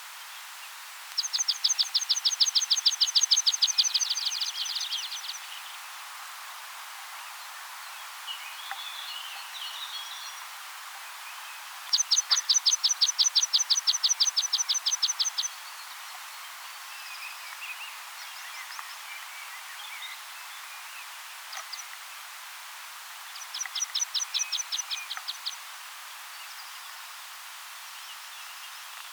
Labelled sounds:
Meadow Pipit (Anthus pratensis)
- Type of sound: song